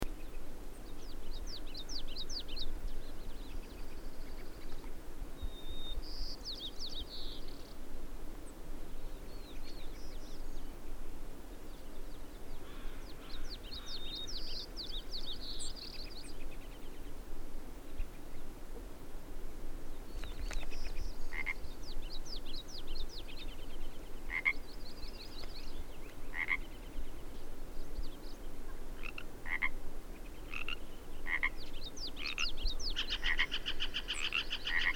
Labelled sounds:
Common Yellowthroat (Geothlypis trichas)
- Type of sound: song
- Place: Tofino/Ucluelet Airport, Vancouver Island, British Columbia, Canada
- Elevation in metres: 30
- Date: 2014-05-04 08:00